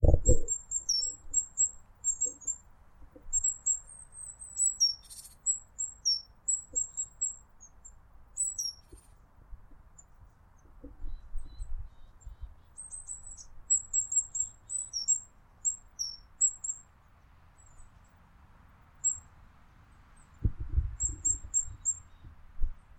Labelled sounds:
Common Firecrest (Regulus ignicapilla)
- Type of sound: call
- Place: Geel, Antwerpen, Vlaanderen, Belgium
- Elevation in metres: 20
- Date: 2016-12-26 13:05